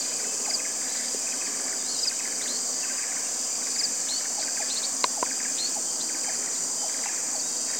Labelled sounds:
Dusky Munia (Lonchura fuscans)
- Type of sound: call
- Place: Seribu Riam, Murung Raya, Central Kalimantan, Indonesia
- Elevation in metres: 850
- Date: 2014-04-10 16:30